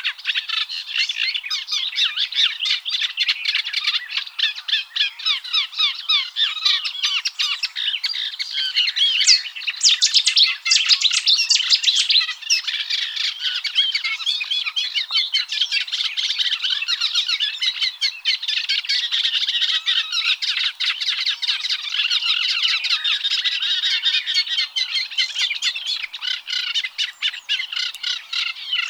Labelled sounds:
Eurasian Reed Warbler (Acrocephalus scirpaceus)
- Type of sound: song